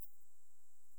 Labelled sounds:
Dark Bush-cricket (Pholidoptera griseoaptera)
- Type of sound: calling song
- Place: Vaals, Vijlen, Groenenweg, Netherlands
- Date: 2017-09-17 00:30